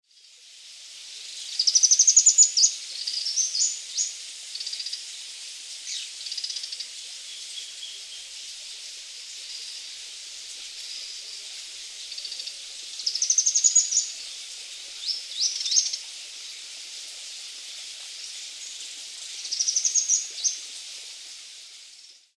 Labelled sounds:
Plain Xenops (Xenops minutus)
- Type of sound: song
- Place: RPPN Córrego da Luz, Casimiro de Abreu, RJ, Brazil
- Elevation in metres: 220
- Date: 2020-09-06 11:34